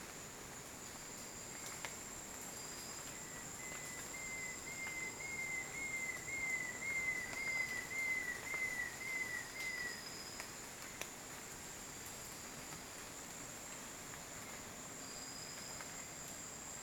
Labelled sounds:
Black-throated Antshrike (Frederickena viridis)
- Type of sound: song
- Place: Km12, Piste de la Crique Dardanelles, Mana, French Guiana
- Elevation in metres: 72
- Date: 2012-12-25 09:44
- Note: Distance to mic. 10m. Single song phrase from male about 10 mins after playback, 0.5m above ground. Very soft vocalization with no bill movement and almost no throat movement. Same bird as XC122499